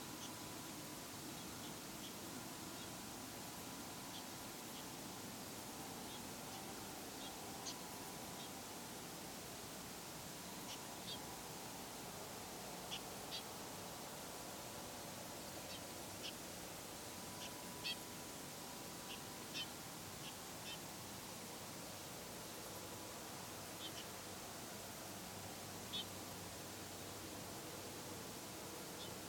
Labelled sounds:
Trumpeter Finch (Bucanetes githagineus)
- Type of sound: flight call, nocturnal flight call
- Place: Province de Boulemane, Fès-Meknès, Morocco
- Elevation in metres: 950
- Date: 2020-06-12 02:15